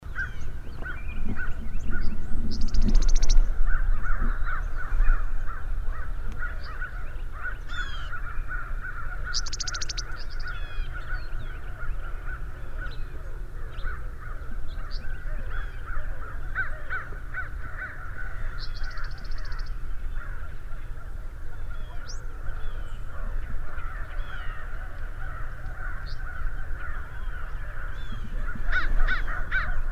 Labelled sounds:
Eastern Meadowlark (Sturnella magna)
- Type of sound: call
- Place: Oxford, Lafayette County, Mississippi, United States
- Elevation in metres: 90
- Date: 2015-11-20 08:30
- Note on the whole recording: Approximately 50m from microphone, perched in a small tree. State waterfowl refuge along the margins of USACE flood control reservoir. Strip along the lake margins ~1km wide of moist soil grassland with mix of forbs, native warm season grasses (Andropogon, Schyzachyrium, Eragrostis, Aristida, etc.), and some sparse woody vegetation (Cephalanthus, Quercus saplings, etc.) bounded by oak hickory forest and, in places, pine plantation. Three or four shallow waterfowl impoundments partially flooded in the winter. No editing other than cropping. Fostex FR-2 digital recorder with Sennheiser microphone and Telinga pro 22" parabolic reflector